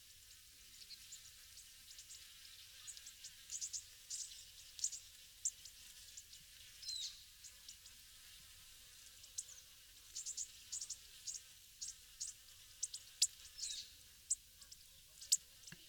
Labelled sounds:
American Bushtit (Psaltriparus minimus)
- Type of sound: call